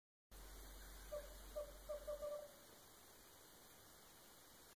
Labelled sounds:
Western Screech Owl (Megascops kennicottii)
- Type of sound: song
- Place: Mimbres, Grant County, New Mexico, United States
- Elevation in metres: 1900
- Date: 2015-07-17 20:30